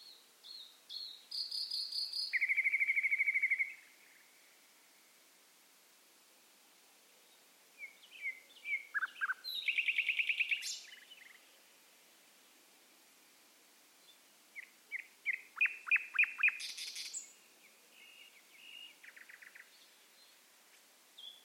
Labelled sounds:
Common Nightingale (Luscinia megarhynchos)
- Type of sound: song